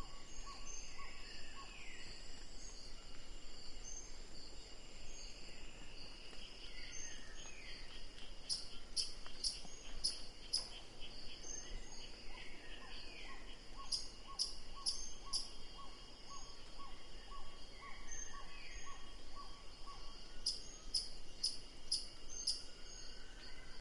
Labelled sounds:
Zimmer's Flatbill (Tolmomyias assimilis)
- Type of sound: call